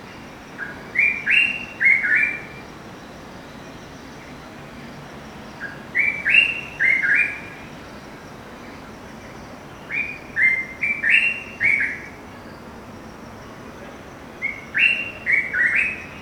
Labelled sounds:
Dark-capped Bulbul (Pycnonotus tricolor)
- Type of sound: song